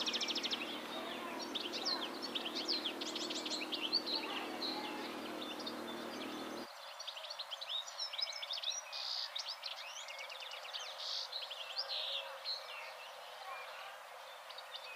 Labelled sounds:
European Goldfinch (Carduelis carduelis)